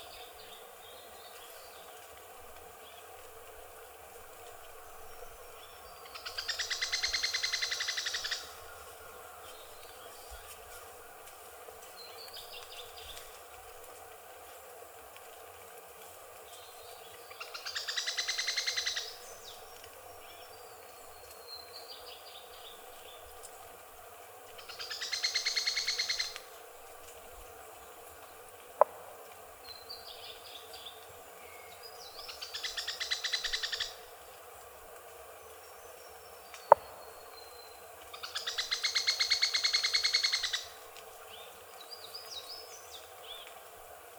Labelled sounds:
Buff-browed Foliage-gleaner (Syndactyla rufosuperciliata)
- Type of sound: song